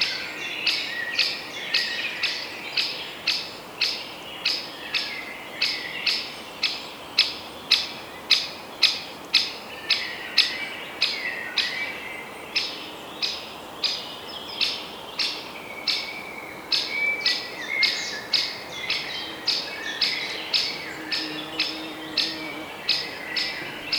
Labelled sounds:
Great Spotted Woodpecker (Dendrocopos major)
- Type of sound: call